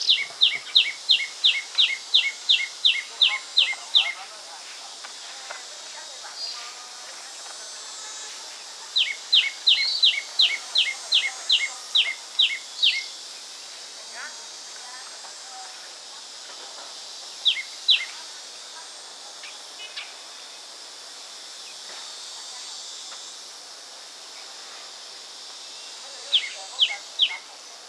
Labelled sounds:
Common Tailorbird (Orthotomus sutorius)
- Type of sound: song
- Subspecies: longicauda
- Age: adult
- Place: 武宣县(Wusuan), Lai Bin Shi, Guangxi, China
- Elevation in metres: 70
- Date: 2022-07-24 19:07